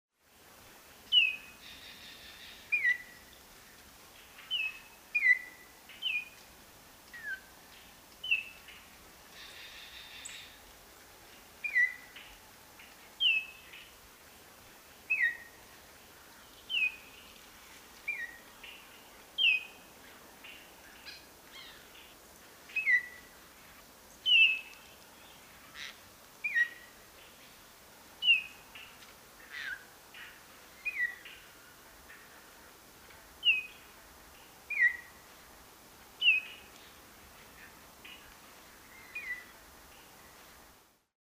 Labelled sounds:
Altamira Oriole (Icterus gularis)
- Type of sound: call
- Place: Bentsen-Rio Grande SP, Texas, United States
- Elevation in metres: 40
- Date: 2016-12-20 08:25